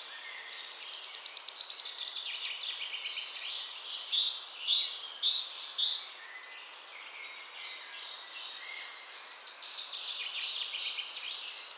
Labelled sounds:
Wood Warbler (Phylloscopus sibilatrix)